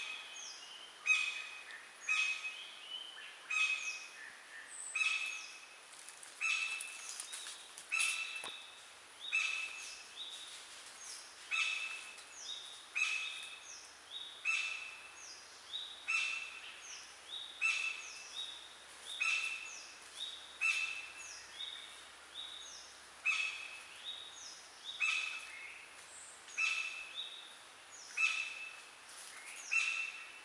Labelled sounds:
White-bellied Woodpecker (Dryocopus javensis)
- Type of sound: call